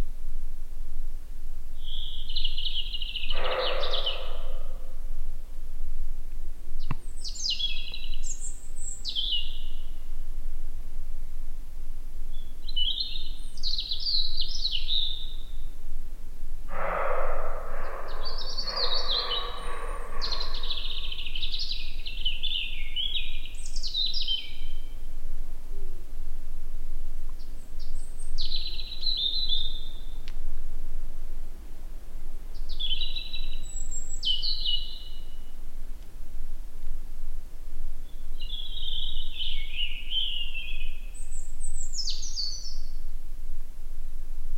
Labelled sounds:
European Robin (Erithacus rubecula)
- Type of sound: song